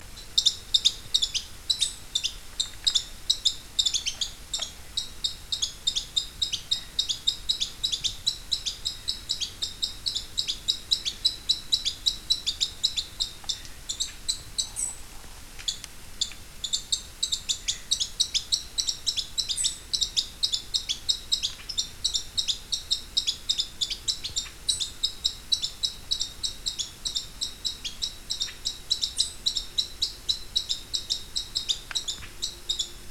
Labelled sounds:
Mottle-cheeked Tyrannulet (Phylloscartes ventralis)
- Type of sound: call
- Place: Serra da Graciosa, Paraná, Brazil
- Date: 2004-08-08 09:00
- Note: ID certainty 80% (Originally identified as Greenish Tyrannulet 80% ID certainty, but this species does not seem to emit such single call notes). (Archiv. tape 333 side A track 21 seq. B)